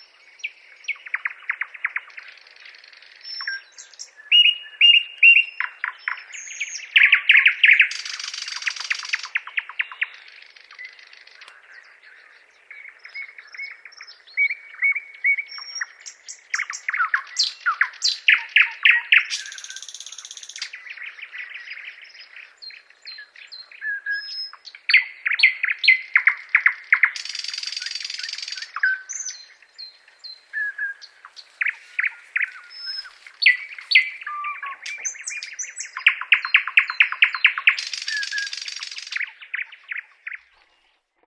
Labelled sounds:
Thrush Nightingale (Luscinia luscinia)
- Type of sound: song